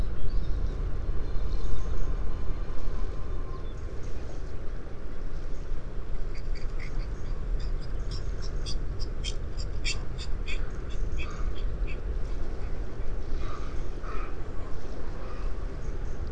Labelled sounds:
Western Cattle Egret (Bubulcus ibis)
- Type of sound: call, flight call
- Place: Municipal District of Rosslare (near Lady's Island), Wexford, County Wexford, Ireland
- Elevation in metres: 10
- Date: 2023-10-26 18:30
- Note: Two birds coming to roost amid Little.Egrets. observed calls